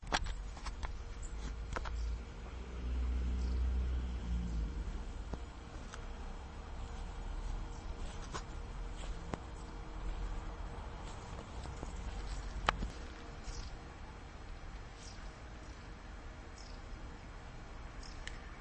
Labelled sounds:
Long-tailed Tit (Aegithalos caudatus)
- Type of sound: call
- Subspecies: caudatus
- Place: Gmina Kęty (near Kęty), Powiat oświęcimski, Małopolskie, Poland
- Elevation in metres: 280
- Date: 2022-03-09 12:30
- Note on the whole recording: 2 birds present, one was ssp.caudatus and one europaeus, but mostly caudatus was calling